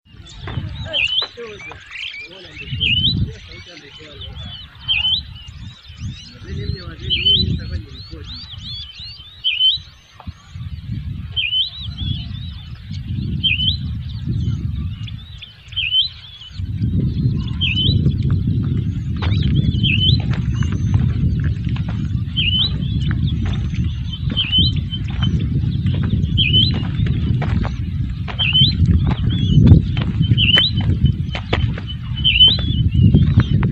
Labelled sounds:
Rufous-naped Lark (Mirafra africana)
- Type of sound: whistle
- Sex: female, male
- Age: adult
- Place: Nanja dam, Monduli, Arusha Region, Tanzania
- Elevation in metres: 1400
- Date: 2021-04-01 9:48
- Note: an individual on top of a small tree in open fields